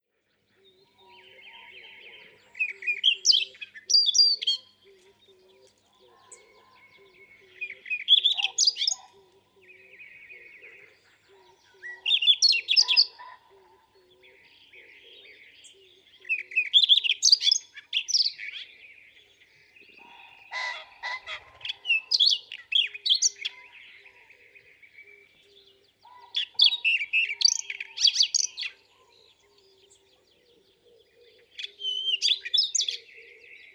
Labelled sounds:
Siberian Rubythroat (Calliope calliope)
- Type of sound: song
- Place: Muraviovka Park, Russian Federation
- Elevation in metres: 120
- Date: 2016-05-09 04:27